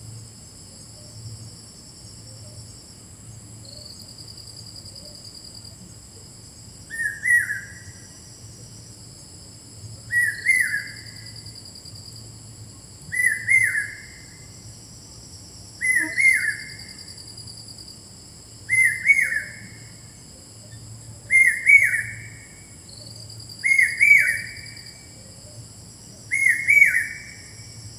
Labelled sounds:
Common Hawk-Cuckoo (Hierococcyx varius)
- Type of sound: call